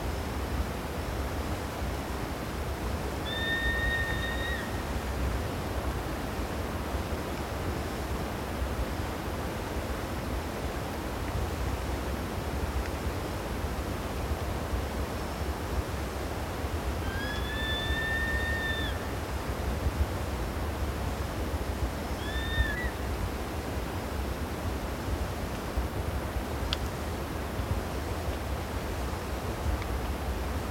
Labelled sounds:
Solitary Eagle (Buteogallus solitarius)
- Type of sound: call